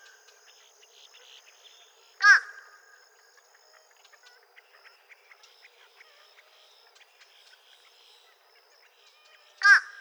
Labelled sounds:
Fish Crow (Corvus ossifragus)
- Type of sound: call